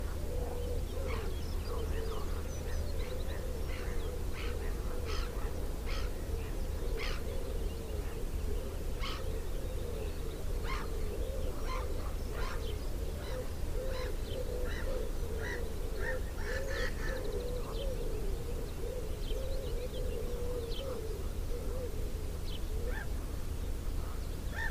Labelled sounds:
Black-headed Gull (Chroicocephalus ridibundus)
- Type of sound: call
- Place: Ouddorp, Goeree-Overflakkee, Zuid-Holland, Netherlands
- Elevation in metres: 0
- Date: 2020-06-14 05:24